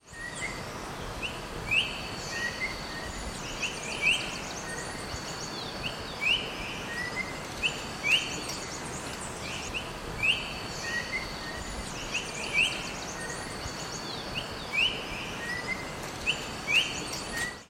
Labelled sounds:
Yellow-backed Oriole (Icterus chrysater)
- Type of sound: song
- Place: Altamira Edo Barinas, Venezuela
- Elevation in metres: 750
- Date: 2007-11-05 00:00